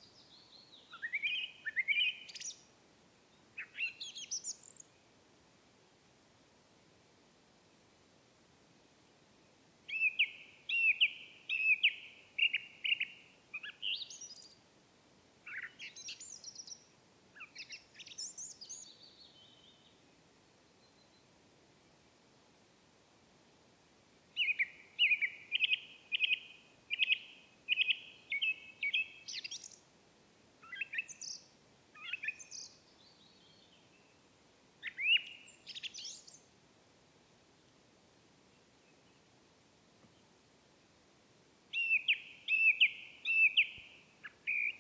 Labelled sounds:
Song Thrush (Turdus philomelos)
- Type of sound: song